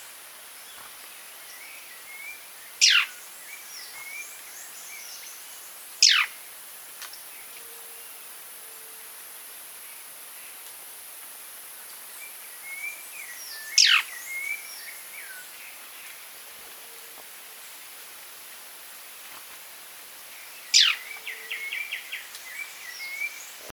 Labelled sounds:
White-bearded Manakin (Manacus manacus)
- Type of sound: call